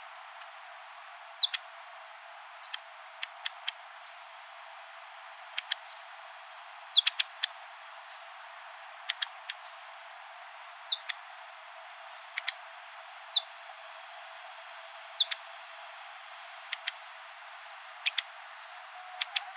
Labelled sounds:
Bluethroat (Luscinia svecica)
- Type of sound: begging call